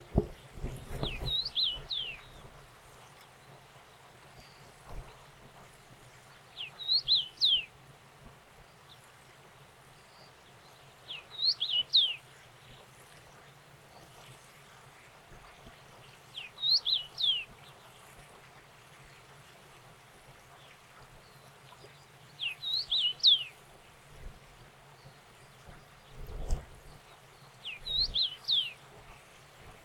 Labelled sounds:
Common Rosefinch (Carpodacus erythrinus)
- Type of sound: song
- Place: Ishak Pasa, Doğubeyazıt, Ağrı Province, Turkey
- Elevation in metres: 2000
- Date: 2013-07-10 06:30
- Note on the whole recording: The noise of the rapid stream between the recorder and the bird was removed with noise removal of Audacity